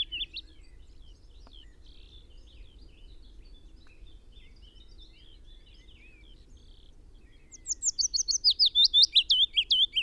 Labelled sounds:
Willow Warbler (Phylloscopus trochilus)
- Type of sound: song